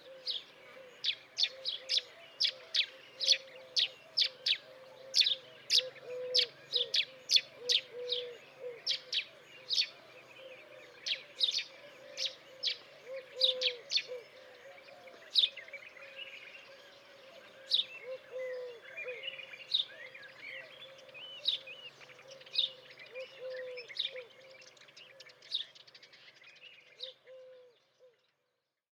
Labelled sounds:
Dead Sea Sparrow (Passer moabiticus)
- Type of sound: song